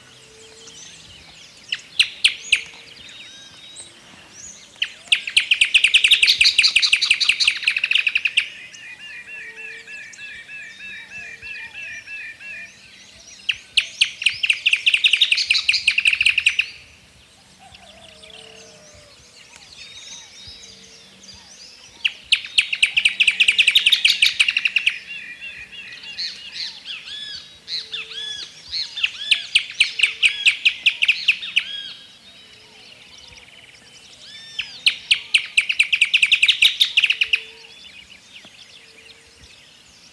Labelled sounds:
Band-tailed Hornero (Furnarius figulus)
- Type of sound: song
- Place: West of Jeremoabo, Bahia, Brazil
- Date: 2004-01-25 06:00
- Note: ID certainty 100%. (Archiv. tape 301 side A track 27 seq. A)